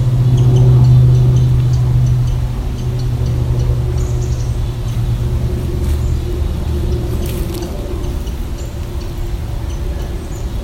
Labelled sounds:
Winter Wren (Troglodytes hiemalis)
- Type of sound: call